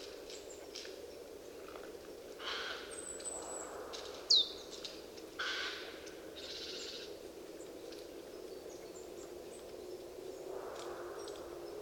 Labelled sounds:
Long-tailed Tit (Aegithalos caudatus)